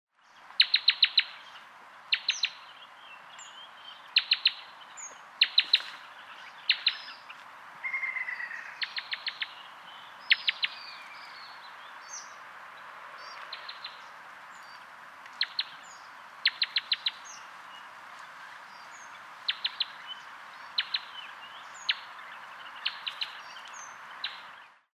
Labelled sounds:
Grey Wren-Warbler (Calamonastes simplex)
- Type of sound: song
- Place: Dawa River, Ethiopia
- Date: 2015-12-14 10:00